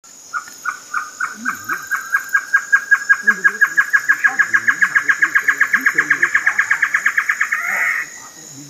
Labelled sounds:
Great Antshrike (Taraba major)
- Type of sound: song
- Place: Santa Rita do Novo Destino, Goiás, Chácara Jayrson, Brazil
- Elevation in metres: 500
- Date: 2018-09-23 11:40